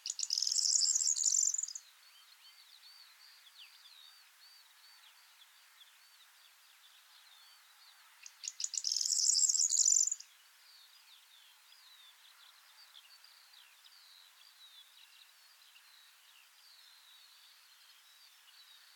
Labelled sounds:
Corn Bunting (Emberiza calandra)
- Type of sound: song